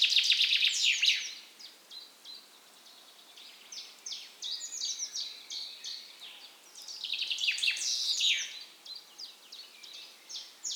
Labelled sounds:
Common Chaffinch (Fringilla coelebs)
- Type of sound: song